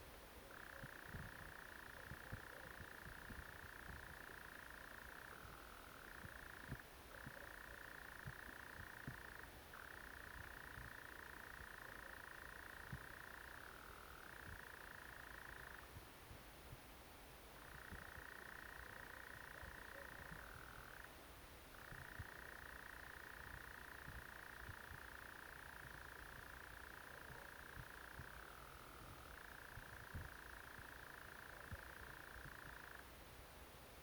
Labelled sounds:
European Nightjar (Caprimulgus europaeus)
- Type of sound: song
- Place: Gmina Trzebinia (near Trzebinia), Chrzanów County, Lesser Poland Voivodeship, Poland
- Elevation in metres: 320
- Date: 2022-05-07 21:30